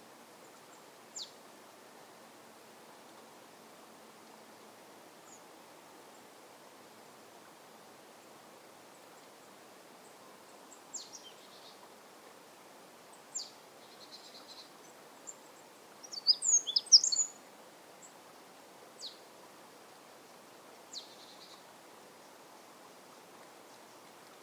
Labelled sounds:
Marsh Tit (Poecile palustris)
- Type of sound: call